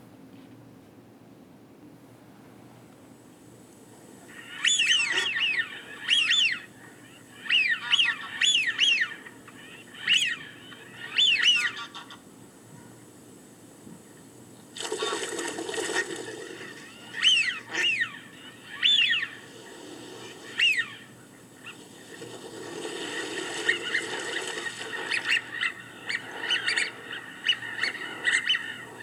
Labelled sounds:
Eurasian Wigeon (Mareca penelope)
- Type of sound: call, song
- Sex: female, male
- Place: Strijen, Strijen, Zuid-Holland, Netherlands
- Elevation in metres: 0
- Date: 2017-01-08 08:19
- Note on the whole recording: Loud and Clear